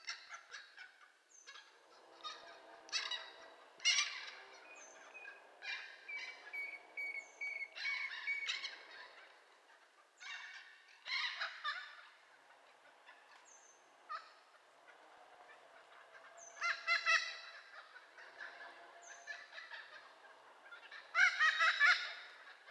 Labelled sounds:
Eared Quetzal (Euptilotis neoxenus)
- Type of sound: song